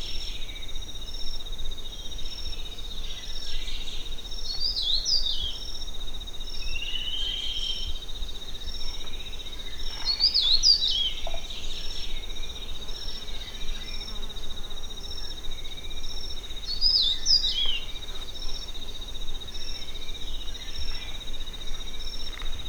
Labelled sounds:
Grey-throated Chat (Granatellus sallaei)